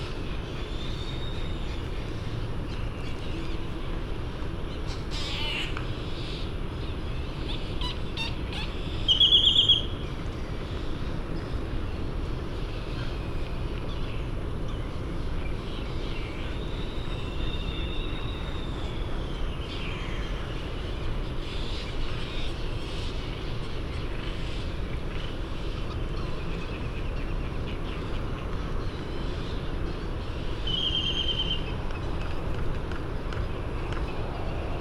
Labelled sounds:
Laysan Albatross (Phoebastria immutabilis)